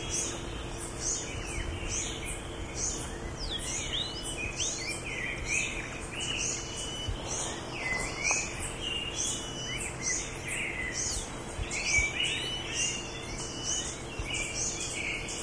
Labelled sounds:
Hooded Mountain Tanager (Buthraupis montana)